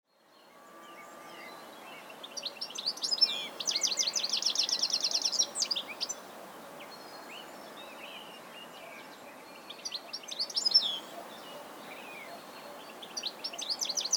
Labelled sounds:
European Goldfinch (Carduelis carduelis)
- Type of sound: song
- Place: Payzac, Dordogne, Aquitaine, France
- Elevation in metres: 300
- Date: 2015-05-22 07:30